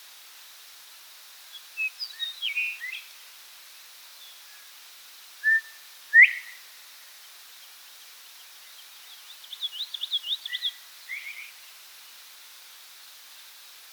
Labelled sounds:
Northern Bobwhite (Colinus virginianus)
- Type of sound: song